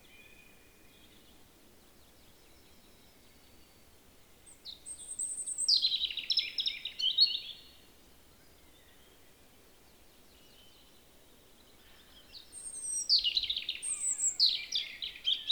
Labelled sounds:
European Robin (Erithacus rubecula)
- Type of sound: song